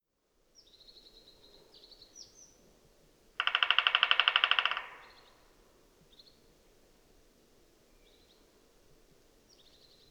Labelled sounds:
Eurasian Three-toed Woodpecker (Picoides tridactylus)
- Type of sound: drumming
- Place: Stensjön, Bjuråker, Hälsingland, Sweden
- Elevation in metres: 340
- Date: 2021-03-03 07:23